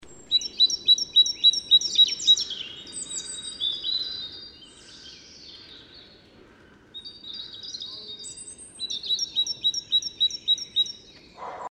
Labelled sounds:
Great Tit (Parus major)
- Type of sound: song
- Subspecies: major
- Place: London Borough of Haringey (near London), Greater London, England, United Kingdom
- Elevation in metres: 80
- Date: 2019-02-23 07:00